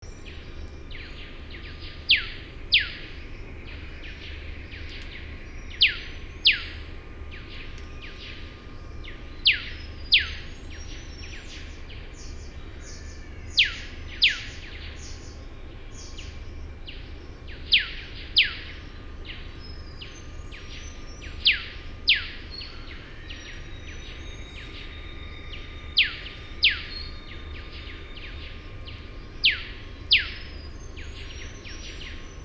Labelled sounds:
Eastern Yellow Robin (Eopsaltria australis)
- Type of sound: song
- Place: Lamington National Park (near O'reilly), Queensland, Australia
- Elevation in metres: 900
- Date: 2011-10-24 04:30